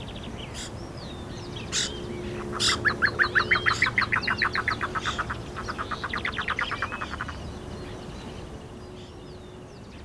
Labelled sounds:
Chotoy Spinetail (Schoeniophylax phryganophilus)
- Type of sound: song
- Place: Arroyo Ludueña, Funes, Santa Fe, Argentina
- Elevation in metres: 20
- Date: 2021-12-19 06:38